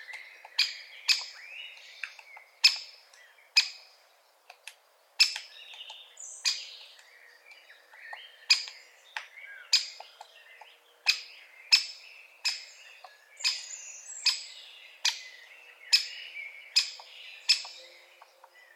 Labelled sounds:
Great Spotted Woodpecker (Dendrocopos major)